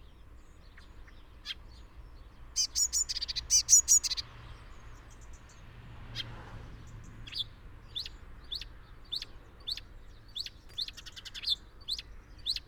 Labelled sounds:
Eurasian Blue Tit (Cyanistes caeruleus)